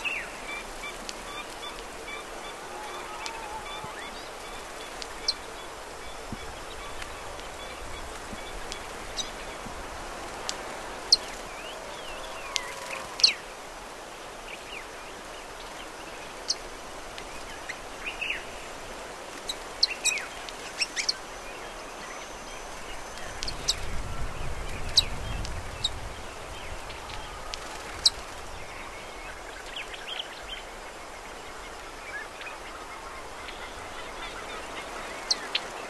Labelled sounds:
Purple-banded Sunbird (Cinnyris bifasciatus)
- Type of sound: call
- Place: north of Lk Mburo NP, Uganda
- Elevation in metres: 1310
- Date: 2015-09-09 17:48
- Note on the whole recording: ID not 100% certain